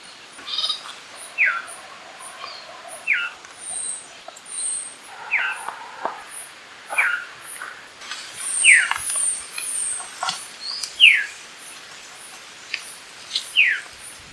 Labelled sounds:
Veery (Catharus fuscescens)
- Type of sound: song
- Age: adult
- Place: Aparecida de Goiânia, Goiás - Serra das areias, Brazil
- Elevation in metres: 1000
- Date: 2020-12-04 8:07